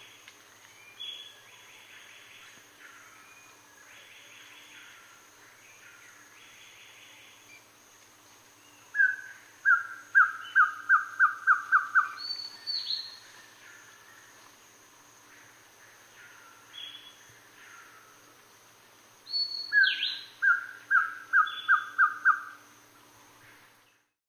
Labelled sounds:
Blackish-grey Antshrike (Thamnophilus nigrocinereus)